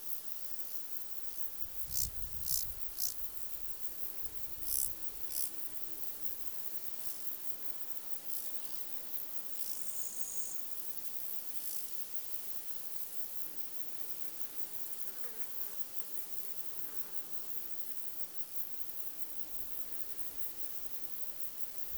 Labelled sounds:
Arcyptera fusca
- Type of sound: calling song